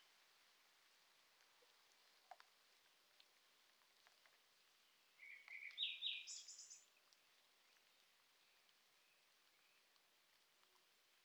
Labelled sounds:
Japanese Thrush (Turdus cardis)
- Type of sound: song